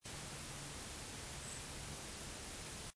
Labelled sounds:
Common Blackbird (Turdus merula)
- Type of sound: nocturnal flight call
- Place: Blebocraigs, Fife, Scotland, United Kingdom
- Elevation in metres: 130
- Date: 2022-03-18 00:28
- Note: Recorded with an AudioMoth